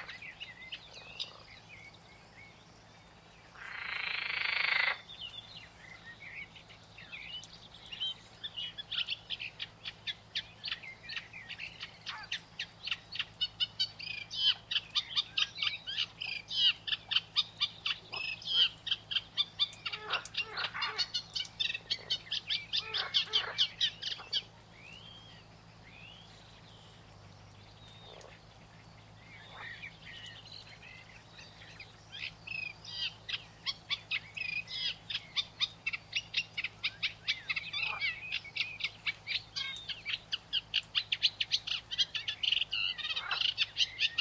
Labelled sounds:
Eurasian Reed Warbler (Acrocephalus scirpaceus)
- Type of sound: song